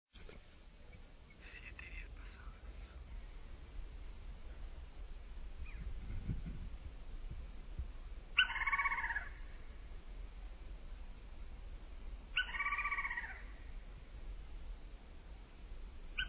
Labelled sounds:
Lineated Woodpecker (Dryocopus lineatus)
- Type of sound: call
- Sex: female
- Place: Reserva Guaraní, Misiones, -26.55, -54.13, Argentina
- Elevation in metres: 460
- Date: 2005-03-05 07:00
- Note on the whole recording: Vocalizations of a female woodpecker perched visibly in a Curupay tree (Anadenathera colubrina)